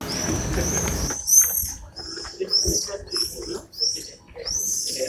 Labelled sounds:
Common Swift (Apus apus)
- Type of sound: call, flight call
- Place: Napoli, Città Metropolitana di Napoli, Campania, Italy
- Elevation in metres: 0
- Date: 2017-05-30 18:35